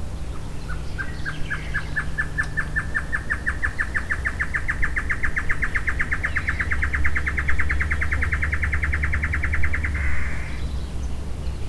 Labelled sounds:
Great Antshrike (Taraba major)
- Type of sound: song